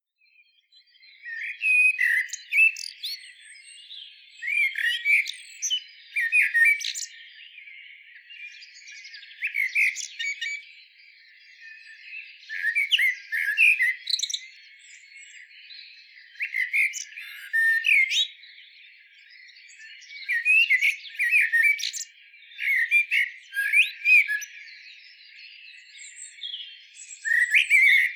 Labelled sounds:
Common Blackbird (Turdus merula)
- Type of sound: song
- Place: Essen-Werden, Ruhrgebiet, Nordrhein-Westfalen, Germany
- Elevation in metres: 90
- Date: 2017-03-25 05:50